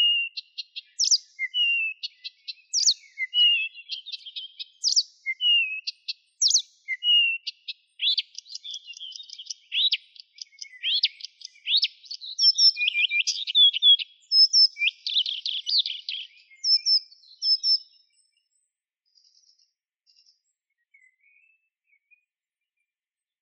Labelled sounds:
Blyth's Reed Warbler (Acrocephalus dumetorum)
- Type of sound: song